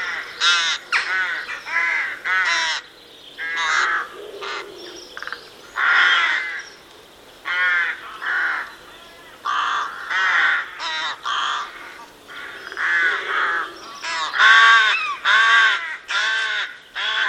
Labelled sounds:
Rook (Corvus frugilegus)
- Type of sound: call